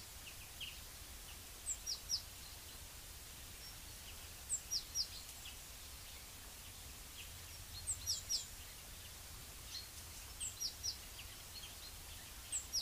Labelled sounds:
Great Tit (Parus major)
- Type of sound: call